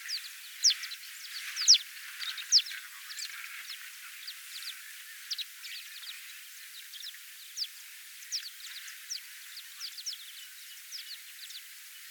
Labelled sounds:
Fischer's Sparrow-Lark (Eremopterix leucopareia)
- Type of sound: call
- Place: Babati, Manyara Region, Tanzania
- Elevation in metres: 1100
- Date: 2018-06-14 10:30